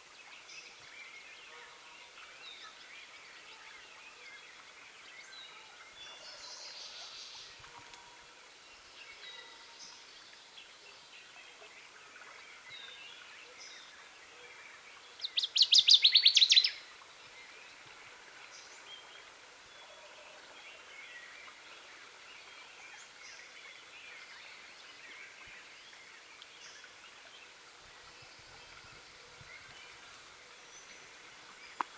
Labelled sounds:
Northern Waterthrush (Parkesia noveboracensis)
- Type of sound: song